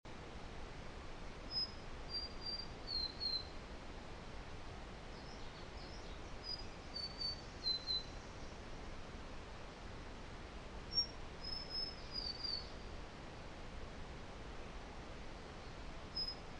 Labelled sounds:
Large-billed Leaf Warbler (Phylloscopus magnirostris)
- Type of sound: song
- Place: Mianyang Shi, Sichuan Sheng, China
- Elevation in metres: 2250
- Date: 2016-06-01 09:30
- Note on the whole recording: All recordings at this locality were made on a trail to N of point on road that is marked (elevations taken in the field)